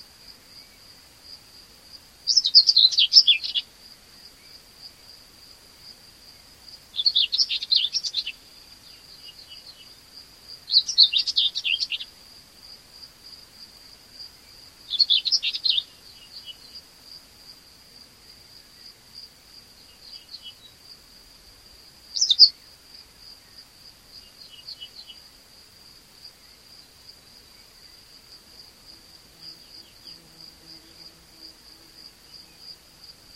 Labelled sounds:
Common Whitethroat (Curruca communis)
- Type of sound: song